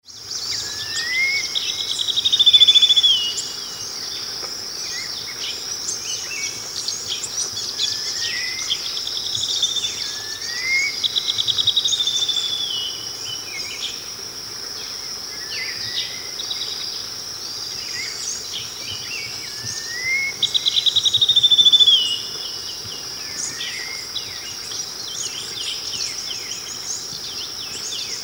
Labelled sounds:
Black-winged Saltator (Saltator atripennis)
- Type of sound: song
- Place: Esmeraldas: Lita-San Lorenzo road, Ecuador
- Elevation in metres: 700